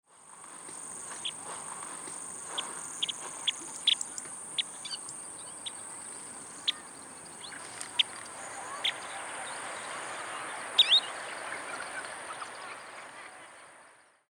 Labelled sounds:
Kittlitz's Plover (Charadrius pecuarius)
- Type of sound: call
- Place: La Mangrove, Toliara, Madagascar
- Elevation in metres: 0
- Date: 2015-11-07 17:17